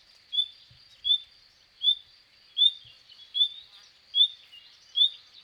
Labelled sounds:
Common Nightingale (Luscinia megarhynchos)
- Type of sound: alarm call
- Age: adult
- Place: Arrondissement de Montbard (near Pouillenay), Côte-d'Or, Bourgogne-Franche-Comté, France
- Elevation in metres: 260
- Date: 2023-06-05 09:00
- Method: in the hand